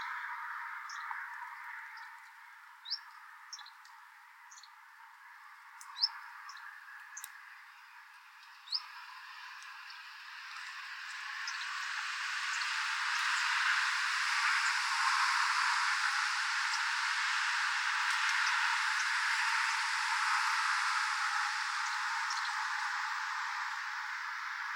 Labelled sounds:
Yellowhammer (Emberiza citrinella)